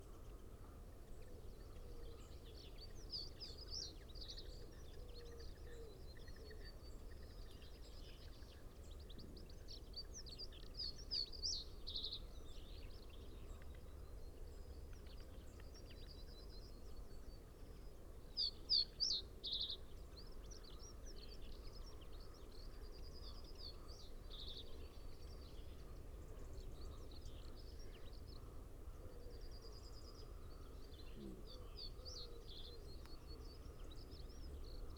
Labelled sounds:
Common Reed Bunting (Emberiza schoeniclus)
- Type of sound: song
- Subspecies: schoeniclus
- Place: Ryedale District (near Helperthorpe), North Yorkshire, England, United Kingdom
- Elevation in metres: 80
- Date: 2020-07-24 07:37